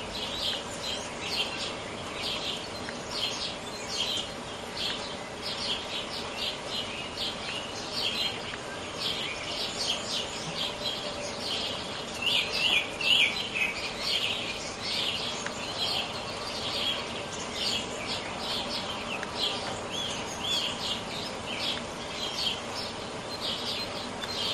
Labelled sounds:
Song Thrush (Turdus philomelos)
- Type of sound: song